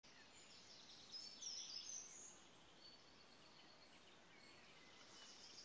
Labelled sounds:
Short-toed Treecreeper (Certhia brachydactyla)
- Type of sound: song
- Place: Çaykara, Trabzon, Turkey
- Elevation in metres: 650
- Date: 2016-06-08 08:46